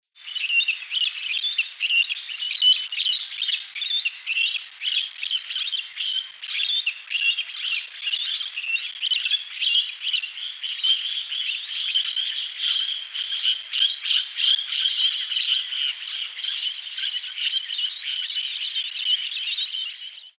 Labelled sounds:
Rusty-faced Parrot (Hapalopsittaca amazonina)
- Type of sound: call
- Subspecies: amazonina
- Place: Morro del Perro (cerca de vereda Minas), Encino, Santander, Colombia
- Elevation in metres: 2890
- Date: 2000-12-20 16:10
- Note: Perched group